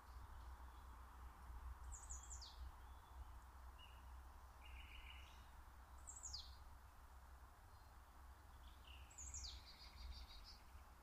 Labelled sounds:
Marsh Tit (Poecile palustris)
- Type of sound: call